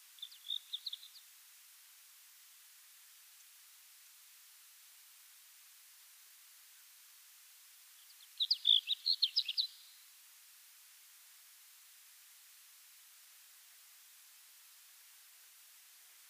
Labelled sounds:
Bell's Sparrow (Artemisiospiza belli)